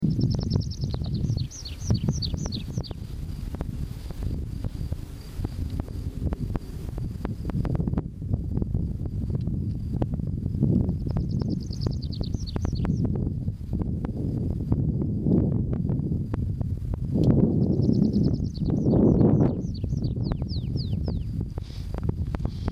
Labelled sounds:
Tree Pipit (Anthus trivialis)
- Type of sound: Fairly strong wind, song
- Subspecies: trivialis
- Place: Parentis-en-Born, Landes forest, Aquitaine, France
- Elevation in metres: 40
- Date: 2013-04-23 15:30
- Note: Bird singing from tree top, perched on small pine tree. Pine forest (Pinus). It was singing loudly in spite of the strong wind